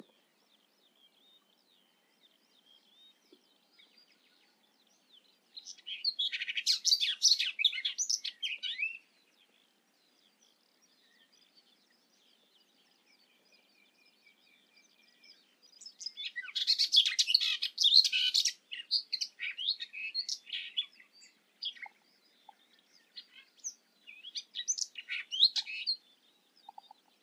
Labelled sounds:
Common Whitethroat (Curruca communis)
- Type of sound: song
- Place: Oder-Spree (near Tauche), Brandenburg, Germany
- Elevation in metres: 70
- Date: 2020-05-09 04:52